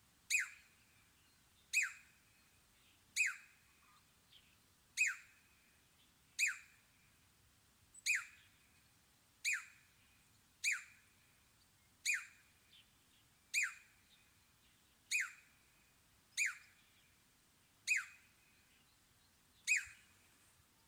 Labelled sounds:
Masked Laughingthrush (Pterorhinus perspicillatus)
- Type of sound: call